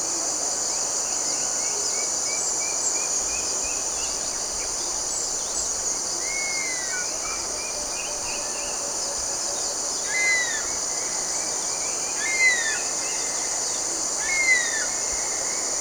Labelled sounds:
Philippine Eagle (Pithecophaga jefferyi)
- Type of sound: call